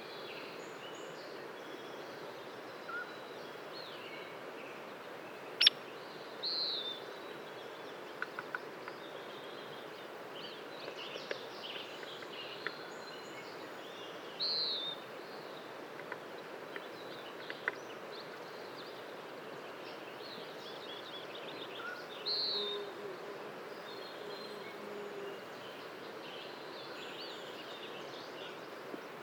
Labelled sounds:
Hairy Woodpecker (Leuconotopicus villosus)